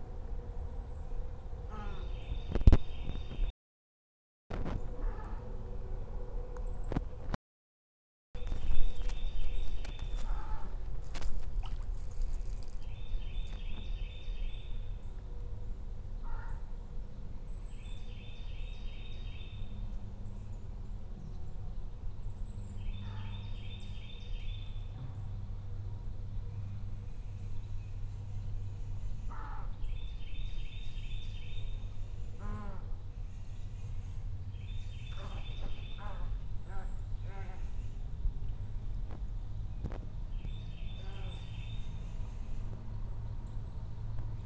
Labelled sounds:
American White Ibis (Eudocimus albus)
- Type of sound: call